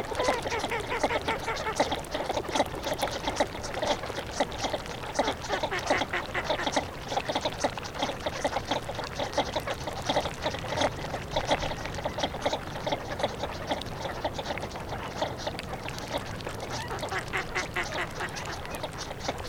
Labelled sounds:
Northern Shoveler (Spatula clypeata)
- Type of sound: call